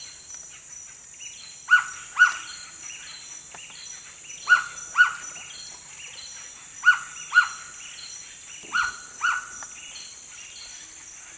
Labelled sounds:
Hooded Pitta (Pitta sordida)
- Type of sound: song